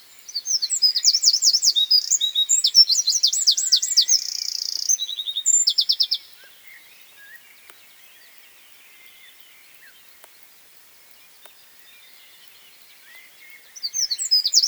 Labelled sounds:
Eurasian Wren (Troglodytes troglodytes)
- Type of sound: song